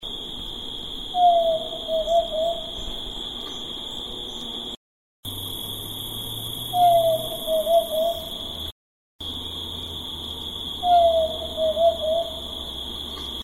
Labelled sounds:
Yellow-legged Tinamou (Crypturellus noctivagus)
- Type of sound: song
- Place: Lençóis, BA. Capitinga, Brazil
- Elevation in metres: 550
- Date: 2001-11-19 16:07
- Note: humid forest - three natural songs, with 1:30 and 1:00 m:ss excised between them